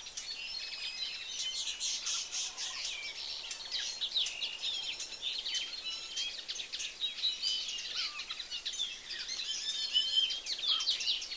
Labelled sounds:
Common Linnet (Linaria cannabina)